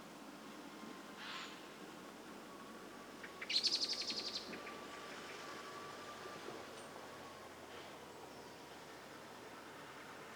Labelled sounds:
Common Blackbird (Turdus merula)